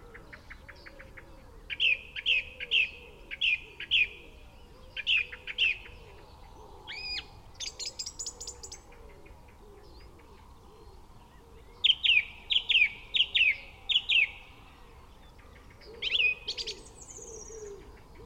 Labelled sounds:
Song Thrush (Turdus philomelos)
- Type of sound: song